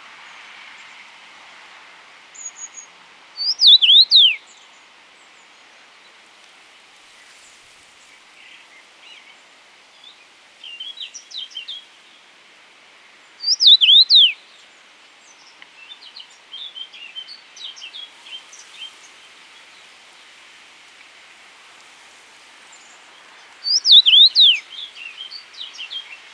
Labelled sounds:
Common Rosefinch (Carpodacus erythrinus)
- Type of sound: song